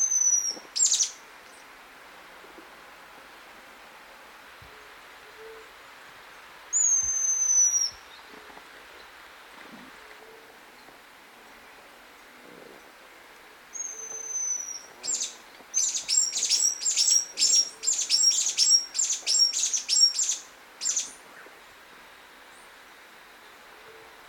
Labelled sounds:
Maroon-belted Chat-Tyrant (Ochthoeca thoracica)